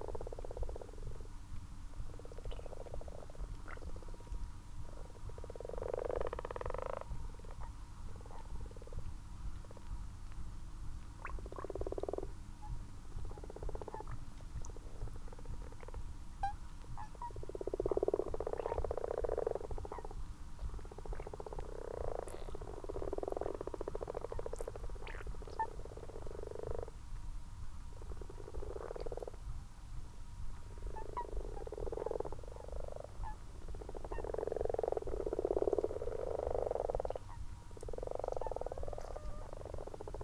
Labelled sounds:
Common Frog (Rana temporaria)
- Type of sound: advertisement call